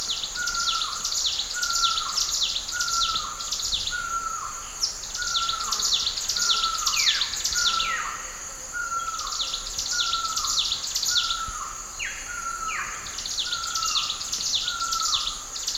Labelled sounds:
Brown Prinia (Prinia polychroa)
- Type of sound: song
- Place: Tambon Nam Nao, Amphoe Nam Nao, Chang Wat Phetchabun, Thailand
- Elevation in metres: 850
- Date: 2017-08-29 09:00
- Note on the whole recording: There was a pair of Brown Prinias around. They had a soft contact call but what caught my attention was a stronger call which I think may be an alarm call. As I recorded it and played it back the birds broke out in this song which I assume is a territorial vocalization towards an intruder?